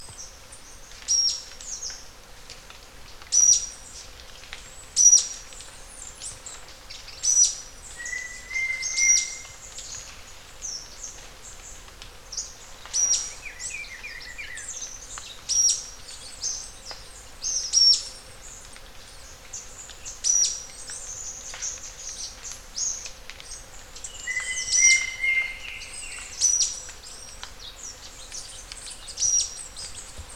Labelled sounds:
Rufous-breasted Flycatcher (Leptopogon rufipectus)
- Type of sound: call
- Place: San Isidro lodge, Napo, Ecuador
- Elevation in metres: 1800
- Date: 2006-02-21 10:00
- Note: ID certainty 100%. (Archiv. tape 194 side A track 36 seq. B)